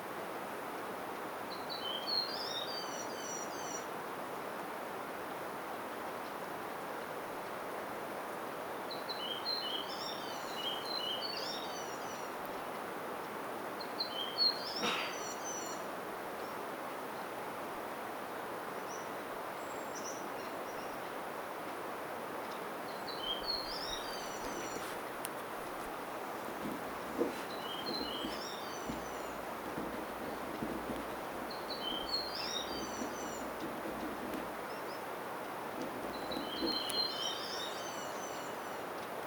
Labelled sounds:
Grey-cheeked Fulvetta (Alcippe morrisonia)
- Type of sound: song